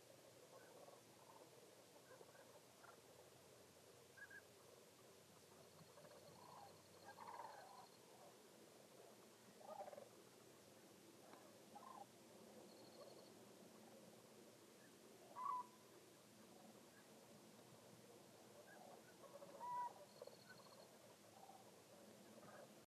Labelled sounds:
Sandhill Crane (Antigone canadensis)
- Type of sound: call